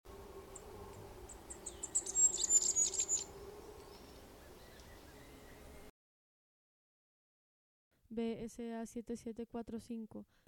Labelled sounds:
Masked Flowerpiercer (Diglossa cyanea)
- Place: La Cristalina, Colombia
- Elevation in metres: 3100
- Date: 2002-02-21